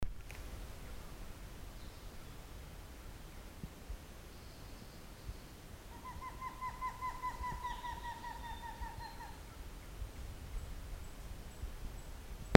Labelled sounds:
Diard's Trogon (Harpactes diardii)
- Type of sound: song
- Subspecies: sumatranus
- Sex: male
- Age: adult
- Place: Way Kambas NP, Lampung, Sumatra, Indonesia
- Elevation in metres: 30
- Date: 2019-11-13 07:30